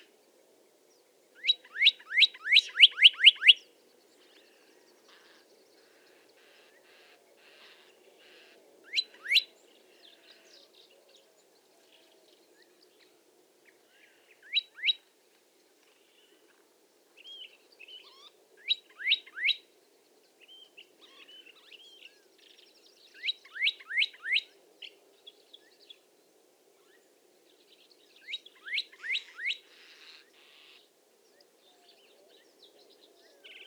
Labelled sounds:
Pyrrhuloxia (Cardinalis sinuatus)
- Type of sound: song